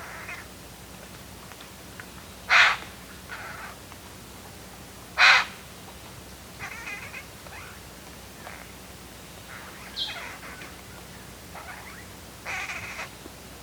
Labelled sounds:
Crested Satinbird (Cnemophilus macgregorii)
- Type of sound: call